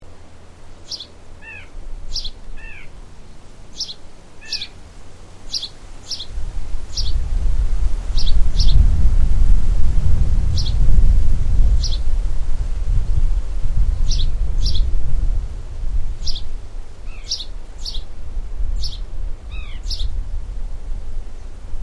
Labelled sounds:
White-breasted Nuthatch (Sitta carolinensis)
- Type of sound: call
- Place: Putah Creek Riparian Area, Davis, Yolo Cty, California, United States
- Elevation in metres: 22
- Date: 2012-06-23 13:18
- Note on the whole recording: contact calls between foraging pair of birds on Live Oak tree. House Sparrow in 'background' is same individual as in XC105727